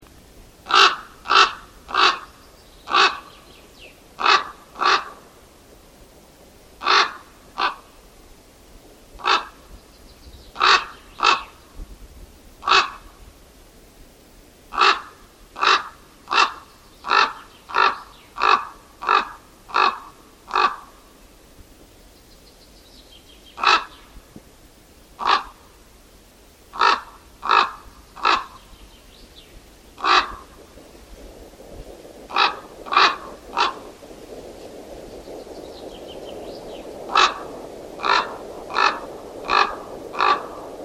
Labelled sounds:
Northern Raven (Corvus corax)
- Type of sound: call
- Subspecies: laurencei
- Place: Kozi moghili, Strelcha, Pazardzhik Province, Bulgaria
- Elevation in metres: 650
- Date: 2015-05-27 10:36